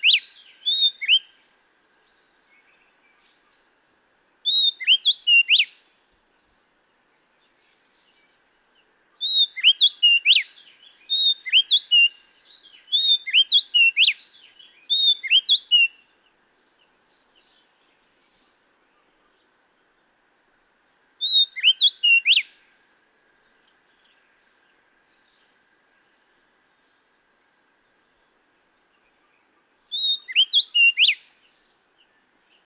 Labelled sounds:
Spot-breasted Wren (Pheugopedius maculipectus)
- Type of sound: song